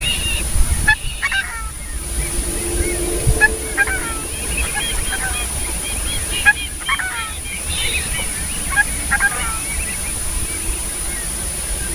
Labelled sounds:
Coscoroba Swan (Coscoroba coscoroba)
- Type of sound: call
- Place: Wetland Batuco, Batuco, Región Metropolitana, Chile
- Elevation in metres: 500
- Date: 2007-04-26 9:10